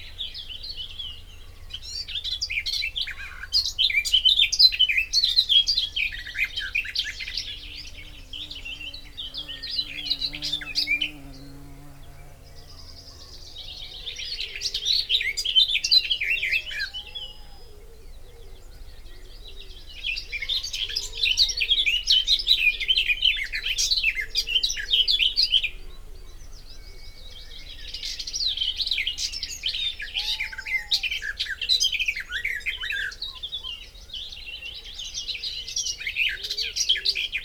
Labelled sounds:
Garden Warbler (Sylvia borin)
- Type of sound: song